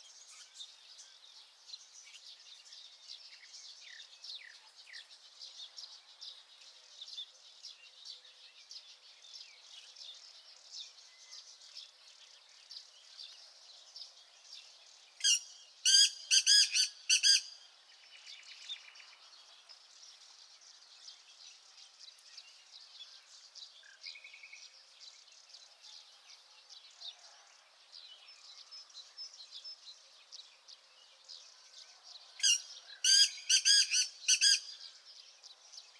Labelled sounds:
Black Francolin (Francolinus francolinus)
- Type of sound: song